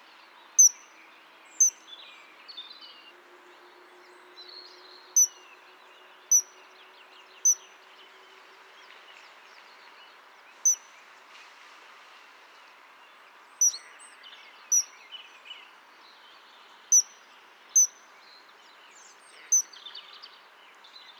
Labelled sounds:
Common Kingfisher (Alcedo atthis)